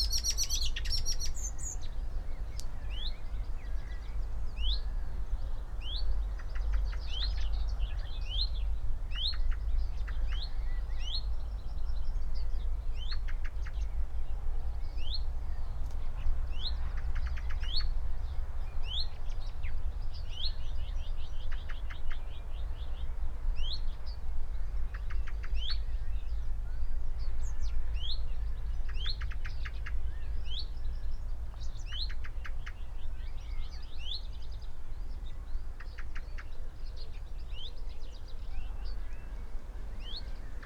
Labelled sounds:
Common Chiffchaff (Phylloscopus collybita)